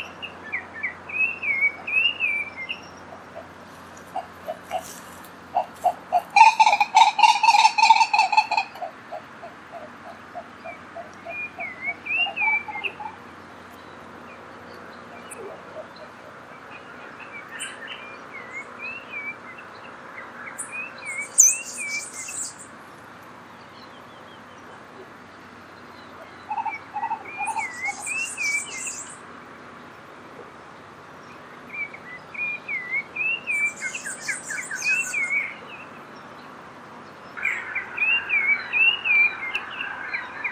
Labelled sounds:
Rufous-bellied Thrush (Turdus rufiventris)
- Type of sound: song